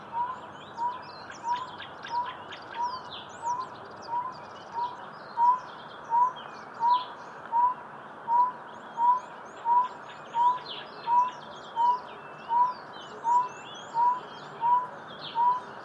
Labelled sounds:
Tropical Boubou (Laniarius major)
- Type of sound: song
- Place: Maasai lodge, Nairobi, Kenya
- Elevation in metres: 1600
- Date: 2011-11-27 06:00